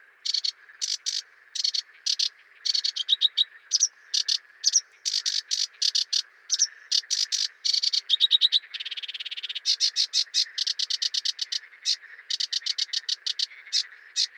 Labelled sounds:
Sedge Warbler (Acrocephalus schoenobaenus)
- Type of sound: song